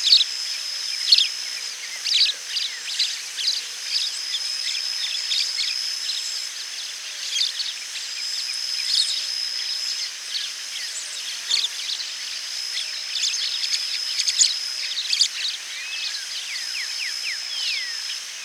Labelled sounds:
Orange-fronted Yellow Finch (Sicalis columbiana)
- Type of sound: call